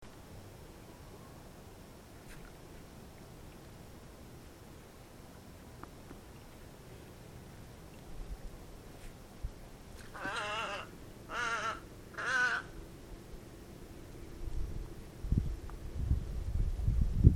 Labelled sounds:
Tricolored Heron (Egretta tricolor)
- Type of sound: flight call
- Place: Rock Harbour Canal, Utila, Islas de la Bahía, Honduras
- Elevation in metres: 0
- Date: 2017-07-05 10:30